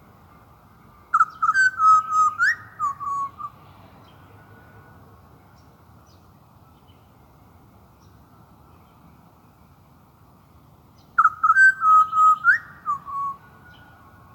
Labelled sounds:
Pied Butcherbird (Cracticus nigrogularis)